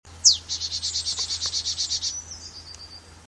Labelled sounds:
Marsh Tit (Poecile palustris)
- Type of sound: call
- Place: Pfinztal, Baden-Württemberg, Germany
- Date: 2008-02-10 10:17
- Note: 'dee'-notes intermediate with such of Great Tit Parus major